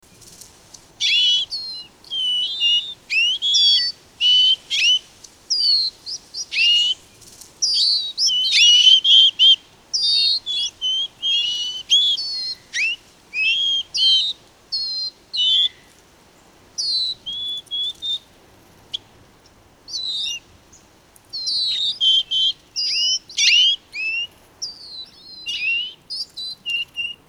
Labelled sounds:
Dusky Robin (Melanodryas vittata)
- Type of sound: call
- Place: Cape Bruny, Bruny Island, Tasmania, Australia
- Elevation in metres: 60
- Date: 2016-01-22 06:20
- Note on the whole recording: calls from two or three juvenile birds following around a pair of adults, in tall woodland over a campground with an open understory. Some of the calls may also be from the adults, but I'm not sure which, if any, are